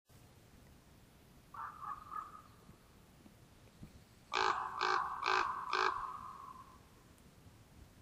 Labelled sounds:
Northern Raven (Corvus corax)
- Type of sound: call
- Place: Brandenburg (near Storkow (Mark)), Brandenburg, Germany
- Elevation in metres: 40
- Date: 2017-02-04 07:55